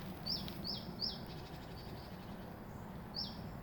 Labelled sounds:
Great Tit (Parus major)
- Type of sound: call
- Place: Roosdaal, Vlaams-Brabant, Vlaanderen, Belgium
- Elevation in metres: 40
- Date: 2020-02-12 08:00
- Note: in bushes / small forest, pretty close to ground, not able to see